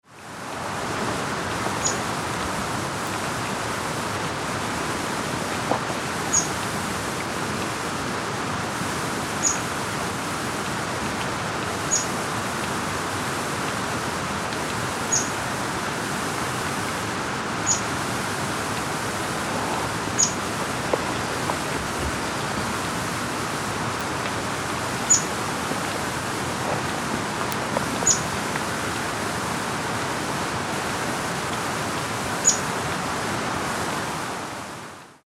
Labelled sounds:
White-browed Spinetail (Hellmayrea gularis)
- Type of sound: call
- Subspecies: gularis
- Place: Zamora-Chinchipe: Quebrada Calderón, upper Río Isimanchi, Cordillera Las Lagunillas, Ecuador
- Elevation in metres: 3300
- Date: 1996-02-18 06:22